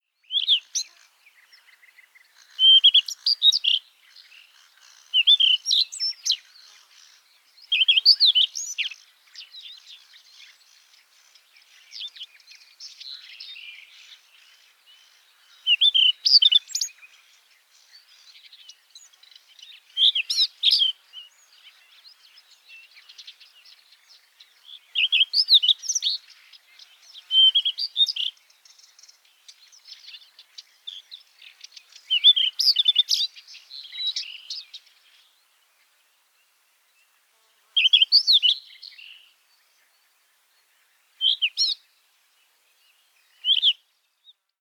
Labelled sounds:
Rufous-tailed Scrub Robin (Cercotrichas galactotes)
- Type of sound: song
- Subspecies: familiaris
- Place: Kyzylkol lake, South Kazakhstan province, Kazakhstan
- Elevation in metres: 340
- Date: 2015-05-24 05:30